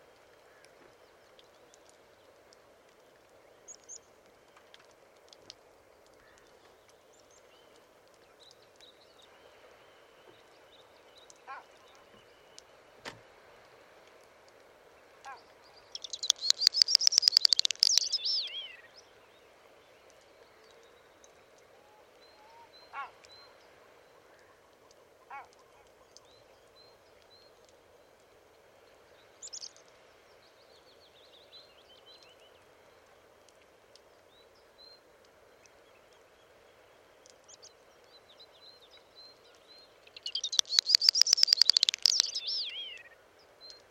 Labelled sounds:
Great Snipe (Gallinago media)